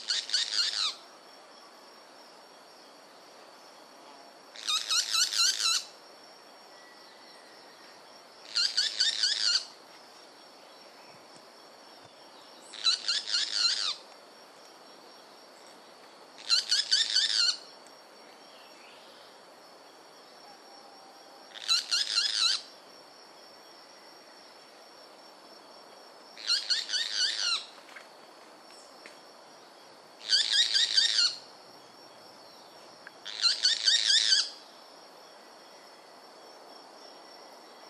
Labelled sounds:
Boat-billed Flycatcher (Megarynchus pitangua)
- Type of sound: uk